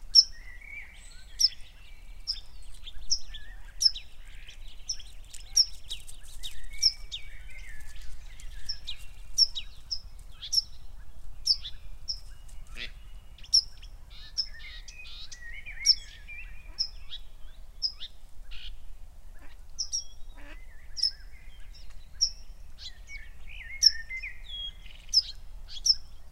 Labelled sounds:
Meadow Pipit (Anthus pratensis)
- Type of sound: alarm call